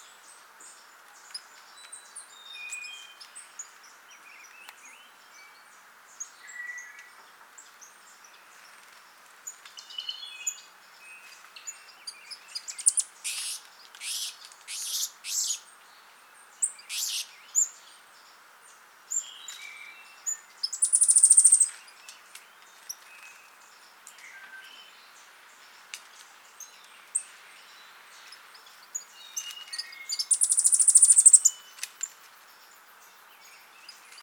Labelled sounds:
Sooty-capped Bush Tanager (Chlorospingus pileatus)
- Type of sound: song